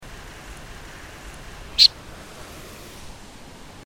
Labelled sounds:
Rock Sandpiper (Calidris ptilocnemis)
- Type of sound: call
- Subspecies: tschuktschorum
- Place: North Jetty, Ocean Shores, Grays Harbor Co., Washington, United States
- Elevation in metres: 0
- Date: 2011-12-24 10:00
- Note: calls from a single bird flushing